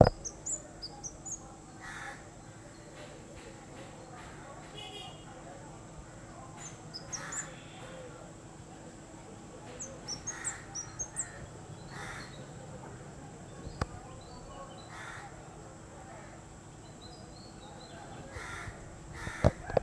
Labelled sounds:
Pemba Sunbird (Cinnyris pembae)
- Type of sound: song
- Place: Wete, Pemba North, Tanzania
- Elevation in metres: 20
- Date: 2012-08-04 07:00